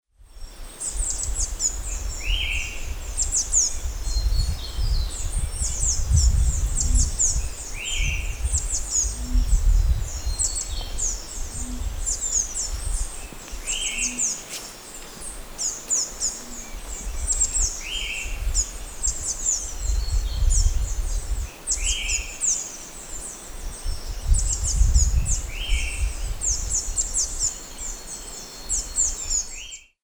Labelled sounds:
Coal Tit (Periparus ater)
- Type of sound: call
- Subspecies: ptilosus
- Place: Taiwan Yushan National Park, Taiwan
- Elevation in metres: 2700
- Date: 2010-06-10 09:40